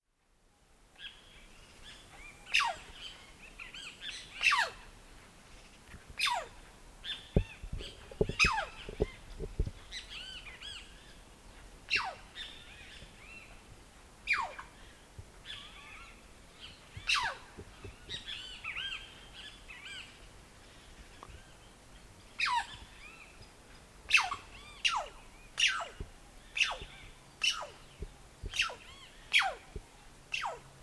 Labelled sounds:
White-throated Magpie-Jay (Calocitta formosa)
- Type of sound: call
- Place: La Ensenada, Costa Rica
- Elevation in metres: 10
- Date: 2015-07-18 11:30
- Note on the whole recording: Two birds, part of small group regularly in large gardens, calling very close from treen in car park. Later flew out